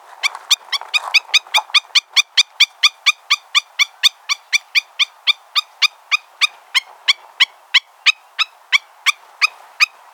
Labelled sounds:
Black-necked Stilt (Himantopus mexicanus)
- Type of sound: alarm call, call
- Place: Double O Road, Harney County, Oregon, United States
- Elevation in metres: 1300
- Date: 2016-05-14 15:00
- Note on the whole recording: Same bird as in XC322304 sounding just a bit more agitated